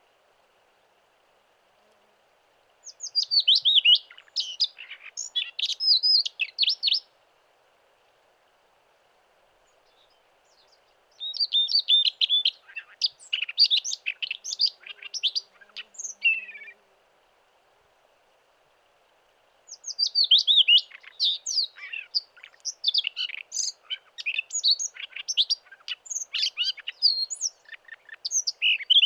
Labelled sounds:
Siberian Rubythroat (Calliope calliope)
- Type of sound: song